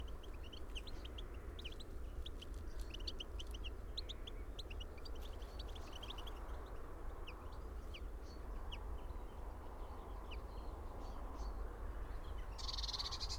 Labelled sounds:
European Goldfinch (Carduelis carduelis)
- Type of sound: call, flight call
- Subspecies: carduelis
- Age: adult
- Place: Ryedale Disrict, (near Helperthorpe), North Yorkshire, England, United Kingdom
- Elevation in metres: 80
- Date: 2020-09-21 07:38